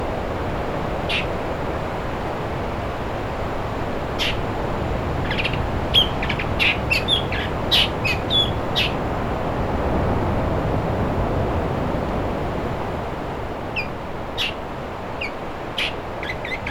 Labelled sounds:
Cook Reed Warbler (Acrocephalus kerearako)
- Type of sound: song
- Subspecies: kerearako
- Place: Gravel Quarry, Mangaia, Puna Tavaenga, Cook Islands, New Zealand
- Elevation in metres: 20
- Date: 2017-03-13 09:00